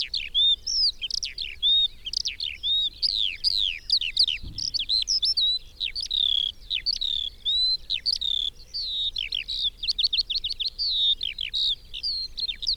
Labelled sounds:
Eurasian Skylark (Alauda arvensis)
- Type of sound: song